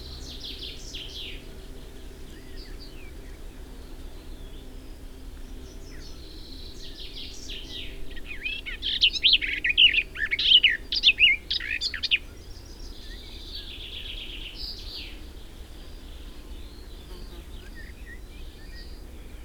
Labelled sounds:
Garden Warbler (Sylvia borin)
- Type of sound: song